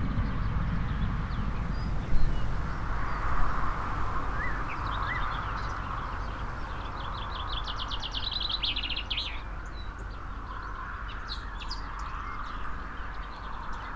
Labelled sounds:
Common Blackbird (Turdus merula)